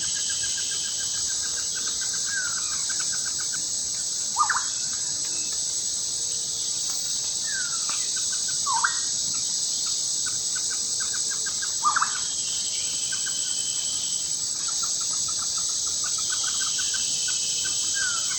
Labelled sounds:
Black-bellied Wren (Pheugopedius fasciatoventris)
- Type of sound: song